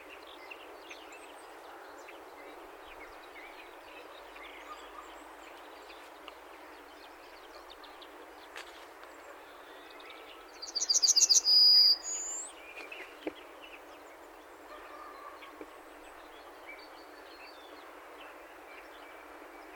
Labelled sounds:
Yellowhammer (Emberiza citrinella)
- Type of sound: song